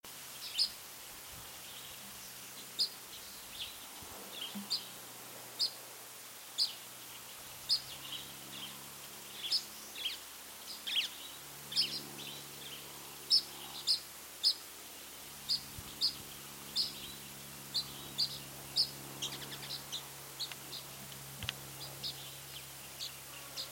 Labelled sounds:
Bronze Mannikin (Spermestes cucullata)
- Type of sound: call
- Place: Grahamstown, Western District, Eastern Cape, South Africa
- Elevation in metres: 600
- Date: 2015-09-06 07:30
- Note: Bird seen calling from a phone wire in a suburb in the early morning